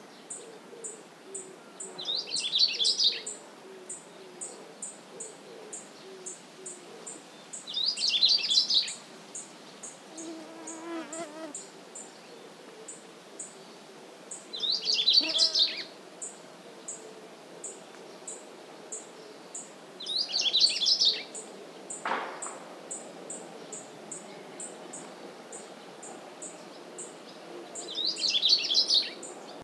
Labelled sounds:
Long-tailed Rosefinch (Carpodacus sibiricus)
- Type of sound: song